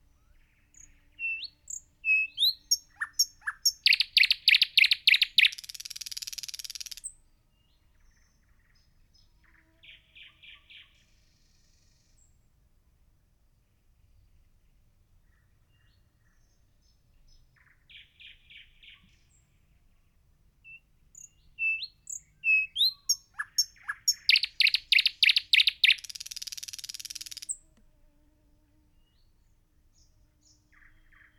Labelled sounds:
Thrush Nightingale (Luscinia luscinia)
- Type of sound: song
- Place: Kvismaren, Närke, Sweden
- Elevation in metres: 30
- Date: 2014-05-24 23:54